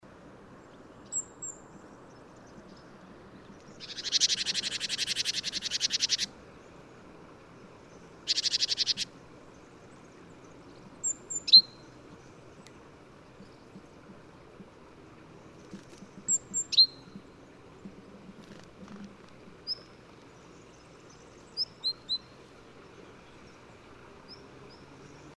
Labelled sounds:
Great Tit (Parus major)
- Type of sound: call
- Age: adult
- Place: Esparreguera, Baix Llobregat, Catalunya, Spain
- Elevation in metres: 240
- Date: 2020-02-16 10:30